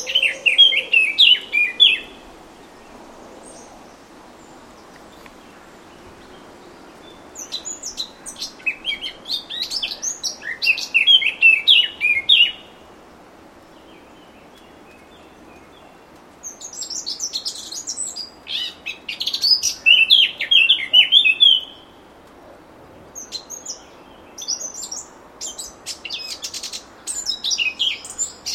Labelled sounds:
Eurasian Blackcap (Sylvia atricapilla)
- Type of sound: song